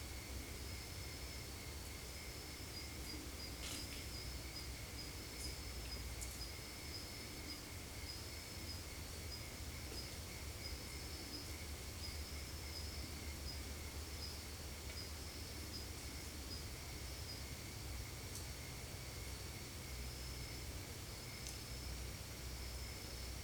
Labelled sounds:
Black-banded Owl (Strix huhula)